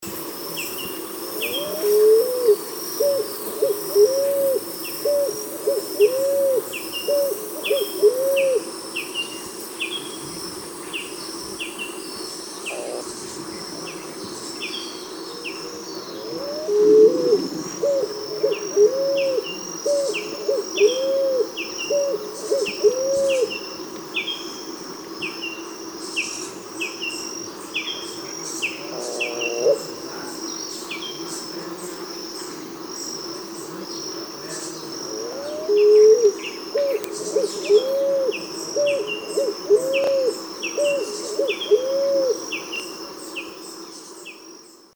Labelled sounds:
Picazuro Pigeon (Patagioenas picazuro)
- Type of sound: song, song and growls
- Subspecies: picazuro
- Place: Parque do Zizo, Sao Paulo state, Brazil
- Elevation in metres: 650
- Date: 2006-02-04 18:05